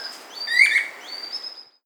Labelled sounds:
Black-striped Woodcreeper (Xiphorhynchus lachrymosus)
- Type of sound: call
- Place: Garduk Lodge, Guna Yala Comarca, Panama
- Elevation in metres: 420
- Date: 2019-02-05 07:30